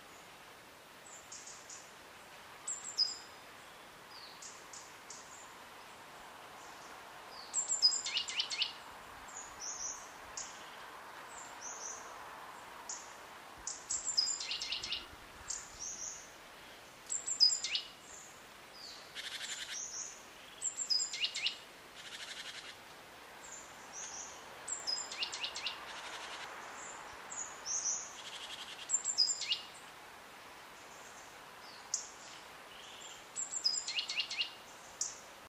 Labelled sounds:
Great Tit (Parus major)
- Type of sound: call